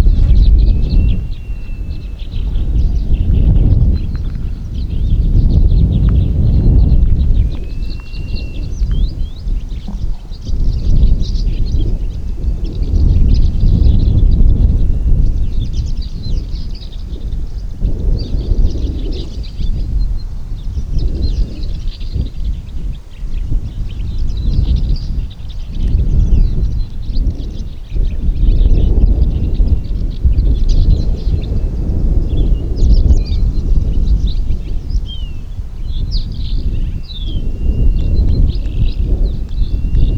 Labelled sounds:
Melodious Lark (Mirafra cheniana)